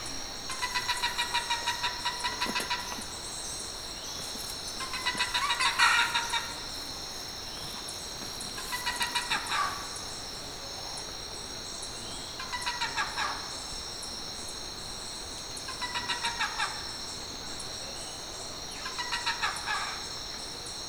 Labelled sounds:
Red-throated Caracara (Ibycter americanus)
- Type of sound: call
- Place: Avila (Cab. en Huiruno) (near Ávila), Cantón de Loreto, Orellana, Ecuador
- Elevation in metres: 750
- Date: 2023-02-22 08:15
- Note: Not modified. Rain forest. No exact coordinates